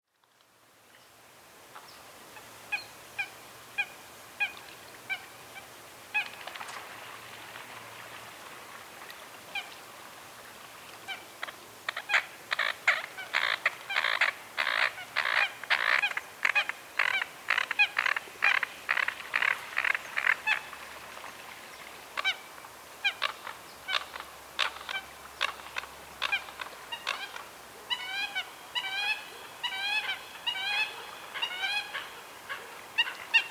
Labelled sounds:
American Coot (Fulica americana)
- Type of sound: call
- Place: Moraga, Contra Costa County, California, United States
- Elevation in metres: 140
- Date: 2022-01-13 14:00
- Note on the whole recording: Vocal interactions between various individuals